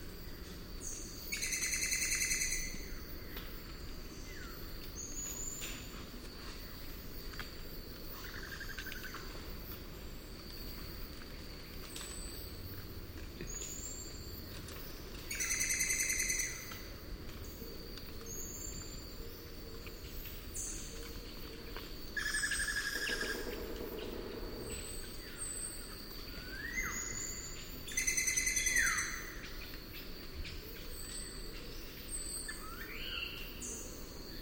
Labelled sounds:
Ashy Woodpecker (Mulleripicus fulvus)
- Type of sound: call
- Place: Sulawesi: Tangkoko hills, Indonesia
- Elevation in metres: 90
- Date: 2017-08-05 07:30